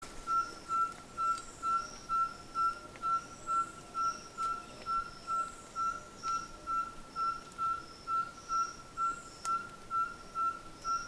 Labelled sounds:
Cloud-forest Pygmy Owl (Glaucidium nubicola)
- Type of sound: song
- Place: R. N. La Planada, Narino, Colombia
- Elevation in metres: 1700
- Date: 2017-02-16 09:30